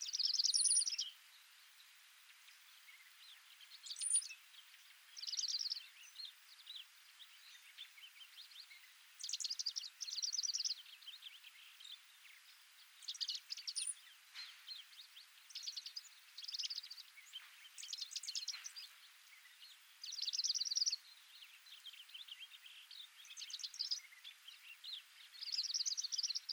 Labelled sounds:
Dark-eyed Junco (Junco hyemalis)
- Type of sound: song